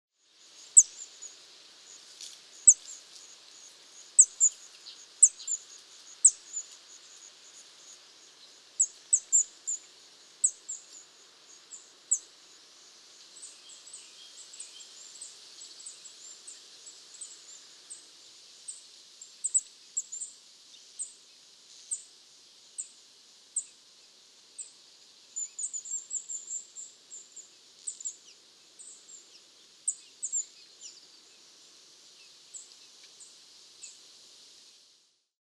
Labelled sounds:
African Pygmy Kingfisher (Ispidina picta)
- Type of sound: call
- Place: Tujering, Gambia
- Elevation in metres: 20
- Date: 2018-06-25 08:00